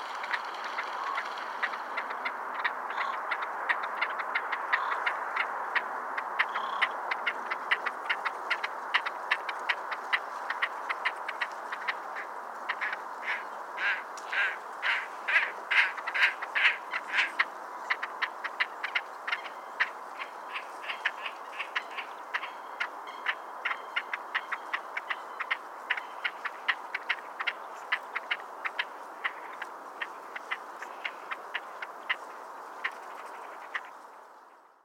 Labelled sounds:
Great Crested Grebe (Podiceps cristatus)